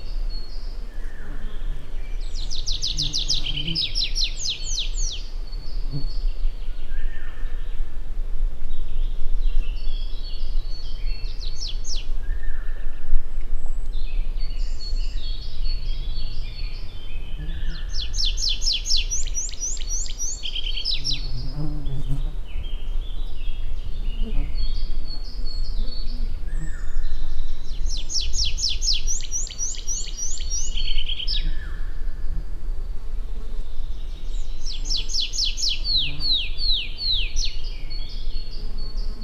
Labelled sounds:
Tree Pipit (Anthus trivialis)
- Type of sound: song